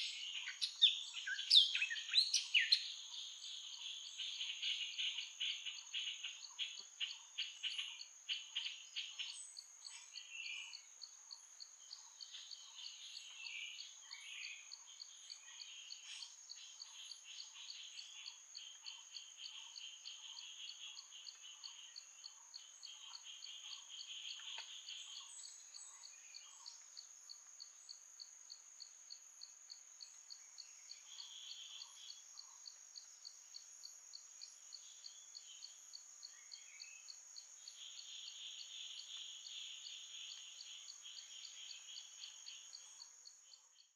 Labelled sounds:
Annam Limestone Babbler (Gypsophila annamensis)